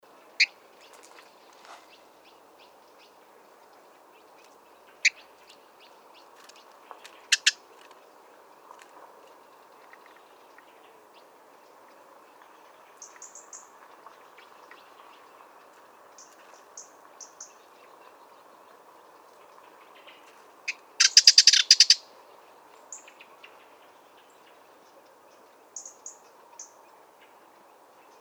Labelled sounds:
Sardinian Warbler (Curruca melanocephala)
- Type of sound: call
- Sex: male
- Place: Can Jorba_PN Montserrat, Catalunya, Spain
- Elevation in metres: 500
- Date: 2015-01-17 19:09